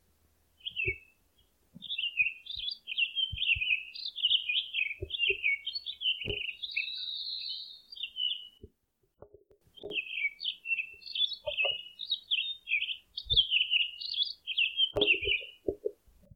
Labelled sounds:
Townsend's Solitaire (Myadestes townsendi)
- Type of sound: song
- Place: Placer Big Trees Grove, Placer County, California, United States
- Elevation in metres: 1600
- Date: 2017-05-13 19:30